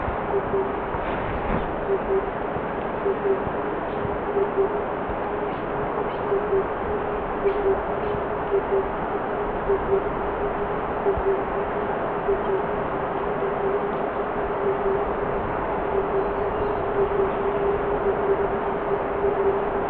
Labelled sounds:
Oriental Cuckoo (Cuculus optatus)
- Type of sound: song
- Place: Rechka Mishiha village at Baikal Ringing Station, Tankhoy, Irkutsk, Russian Federation
- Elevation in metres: 461
- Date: 2018-05-27 16:19
- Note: Volume increase and high pass also aggressive low pass using Audacity